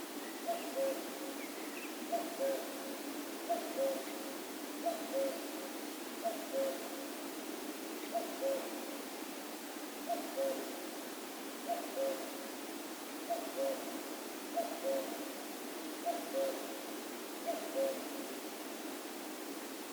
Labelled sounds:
Common Cuckoo (Cuculus canorus)
- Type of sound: song